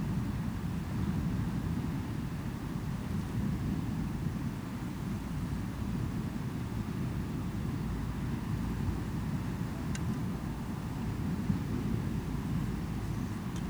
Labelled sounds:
Italian Dune Grasshopper (Omocestus uvarovi)
- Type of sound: calling song